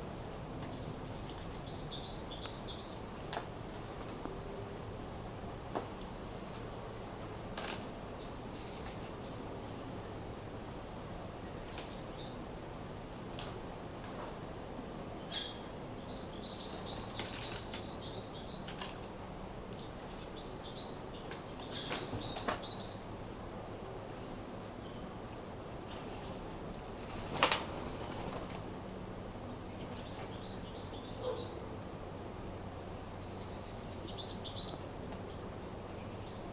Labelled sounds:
Large-billed Scrubwren (Sericornis magnirostra)
- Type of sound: call